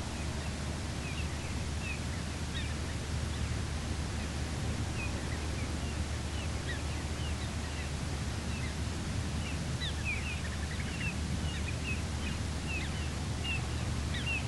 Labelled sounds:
Ruddy Turnstone (Arenaria interpres)
- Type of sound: nocturnal flight call